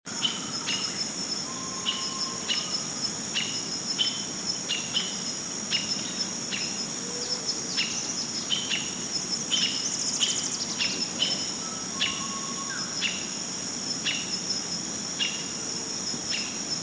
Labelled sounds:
Pale-legged Hornero (Furnarius leucopus)